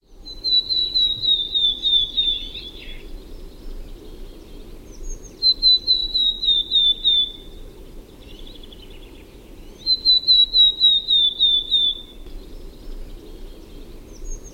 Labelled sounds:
Willow Tit (Poecile montanus)
- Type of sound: song
- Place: Hämeenlahti, Jyväskylä, Central Finland, Finland
- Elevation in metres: 80
- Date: 2007-04-09 07:00